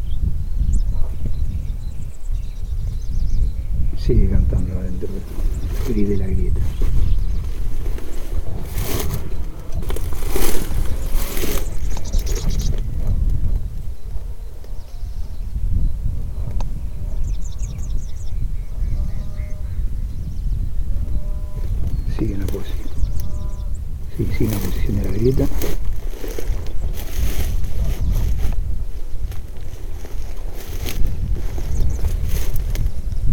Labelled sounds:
Greater Yellow Finch (Sicalis auriventris)
- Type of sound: song